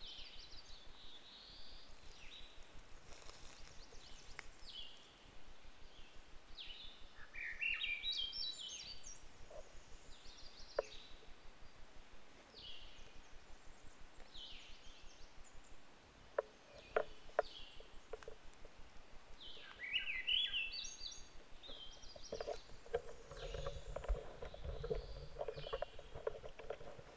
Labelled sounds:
Swainson's Thrush (Catharus ustulatus)
- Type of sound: song